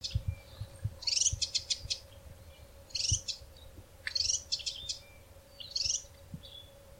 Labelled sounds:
Collared Sunbird (Hedydipna collaris)
- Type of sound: alarm call
- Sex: male
- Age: adult
- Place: Ndlambe Local Municipality (near Bathurst), Western District, Eastern Cape, South Africa
- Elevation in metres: 240
- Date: 2021-07-24 07:30
- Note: Male bird responding briefly to playback by a fellow birder. Recorded on a very cold winter's morning in a wooded valley